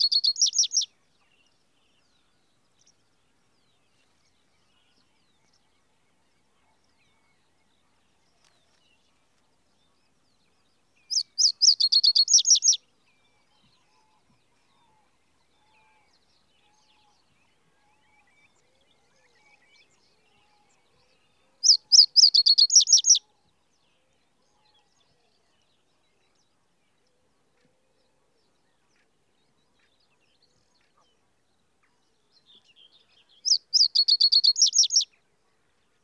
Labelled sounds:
Common Reed Bunting (Emberiza schoeniclus)
- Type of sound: song